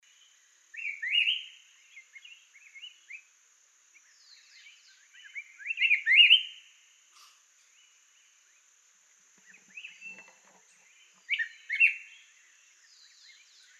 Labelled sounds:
Yellow Grosbeak (Pheucticus chrysopeplus)
- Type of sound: song
- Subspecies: aurantiacus
- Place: Campamento El Triunfo, Chiapas, Mexico
- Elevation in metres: 1900
- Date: 2015-03-23 08:18
- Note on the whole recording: Individual No 2 recorded on this date